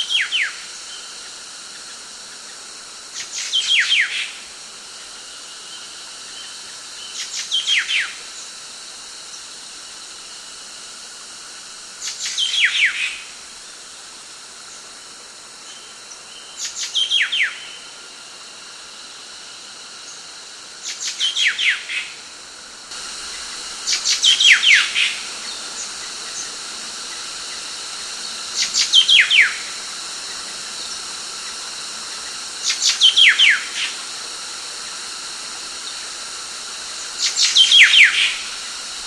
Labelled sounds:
Malia (Malia grata)
- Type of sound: call